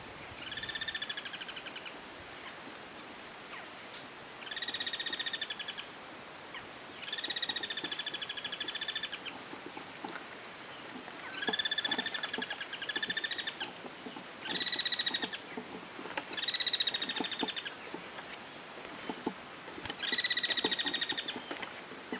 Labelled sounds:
Guira Cuckoo (Guira guira)
- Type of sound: song
- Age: adult
- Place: Monte Alegre, Comunidade Tinguizal Kalunga, Goiás, Brazil
- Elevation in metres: 460
- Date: 2023-03-26 9:27
- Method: in the hand